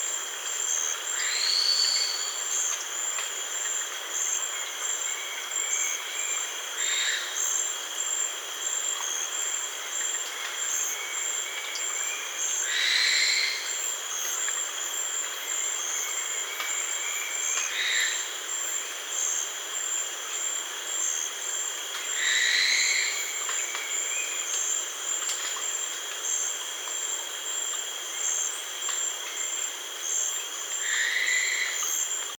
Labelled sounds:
Double-banded Pygmy Tyrant (Lophotriccus vitiosus)
- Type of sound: song